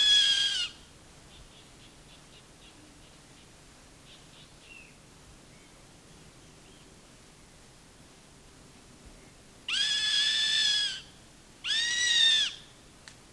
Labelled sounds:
White-throated Hawk (Buteo albigula)
- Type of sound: call